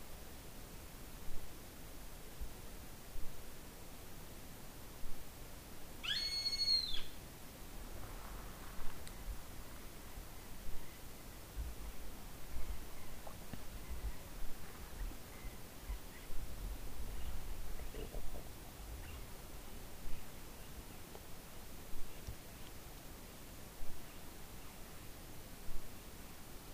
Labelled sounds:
White-throated Hawk (Buteo albigula)
- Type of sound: call